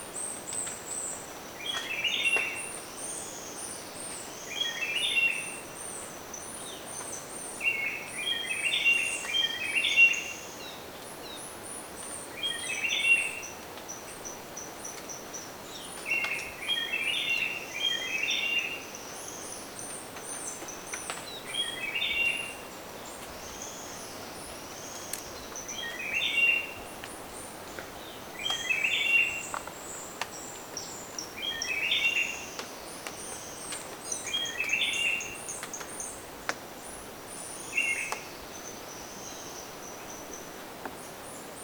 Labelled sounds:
Grey-breasted Wood Wren (Henicorhina leucophrys)
- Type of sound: call